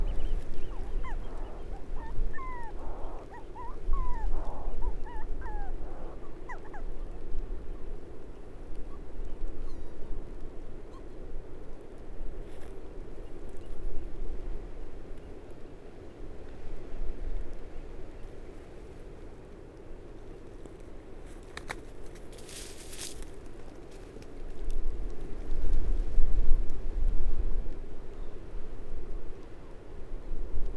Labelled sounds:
Manx Shearwater (Puffinus puffinus)
- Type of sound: call, song
- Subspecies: puffinus
- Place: Marloes and St. Brides, Pembrokeshire, Wales, United Kingdom
- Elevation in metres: 30
- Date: 2016-05-20 00:40
- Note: Manx shearwater call and song ..? not filtered ... parabolic ... background noise ... calls coming from a burrow